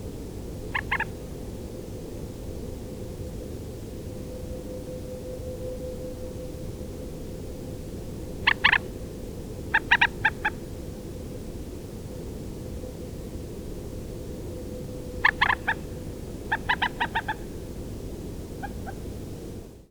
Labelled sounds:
Common Moorhen (Gallinula chloropus)
- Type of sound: call, flight call, nocturnal migrant
- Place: Partwitzer See, Saxony, Germany
- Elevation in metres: 100
- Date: 2017-03-16 23:35